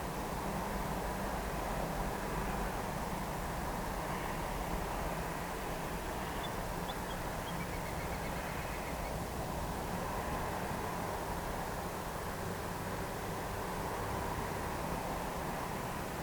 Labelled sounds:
Little Grebe (Tachybaptus ruficollis)
- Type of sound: nocturnal flight call
- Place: Dosolo (near Villastrada), Provincia di Mantova, Lombardia, Italy
- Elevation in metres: 20
- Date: 2022-03-15 20:32
- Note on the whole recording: AudioMoth